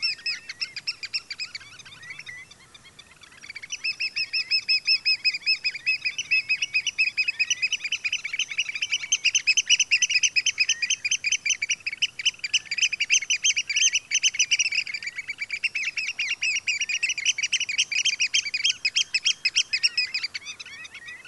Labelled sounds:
Eurasian Oystercatcher (Haematopus ostralegus)
- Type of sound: flight call